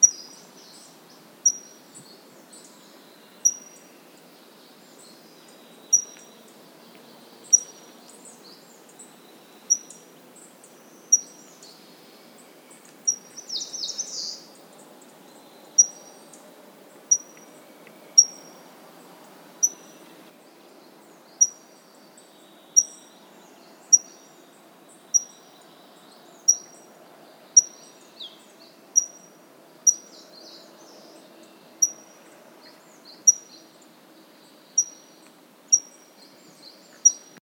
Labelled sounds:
Pale-legged Leaf Warbler (Phylloscopus tenellipes)
- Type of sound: call